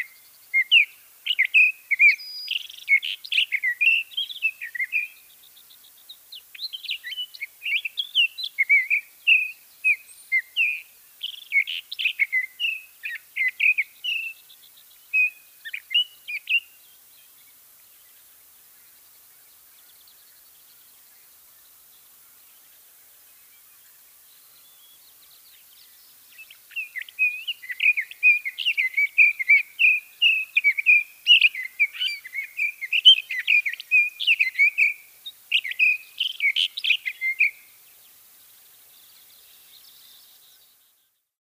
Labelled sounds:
Sage Thrasher (Oreoscoptes montanus)
- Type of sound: song